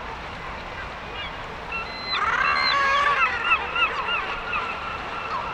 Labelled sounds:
Common Murre (Uria aalge)
- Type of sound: call
- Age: adult
- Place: Cap Fréhel, France
- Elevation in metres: 30
- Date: 2024-02-12 13:00
- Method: in the hand